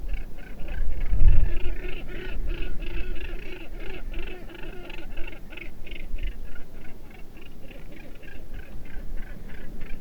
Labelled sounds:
Northern Gannet (Morus bassanus)
- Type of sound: call
- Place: Lummenfelsen, Heligoland, Schleswig-Holstein, Germany
- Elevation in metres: 20
- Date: 2018-10-06 14:00